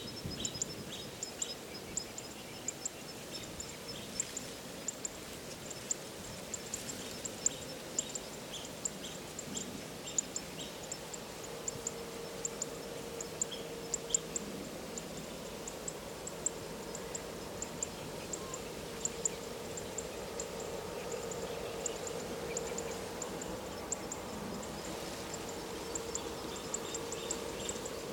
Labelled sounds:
Zitting Cisticola (Cisticola juncidis)
- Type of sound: call
- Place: Gimje-si, Jeollabuk-do, South Korea
- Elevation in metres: -10
- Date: 2021-06-05 07:30